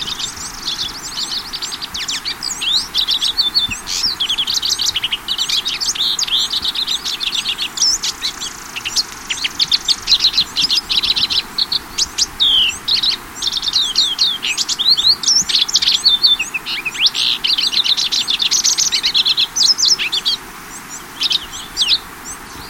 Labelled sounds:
Tibetan Serin (Spinus thibetanus)
- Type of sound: song